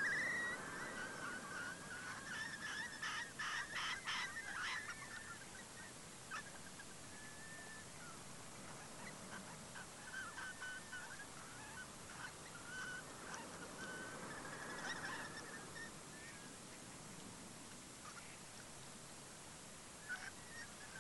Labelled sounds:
Eurasian Whimbrel (Numenius phaeopus)
- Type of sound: chatter